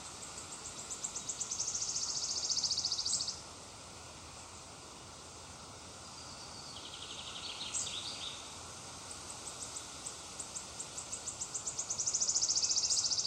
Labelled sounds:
Wood Warbler (Phylloscopus sibilatrix)
- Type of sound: song